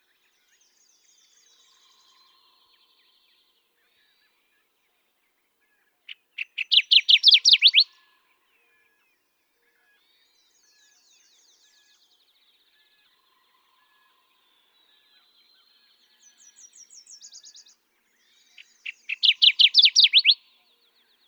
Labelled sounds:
Kirtland's Warbler (Setophaga kirtlandii)
- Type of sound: song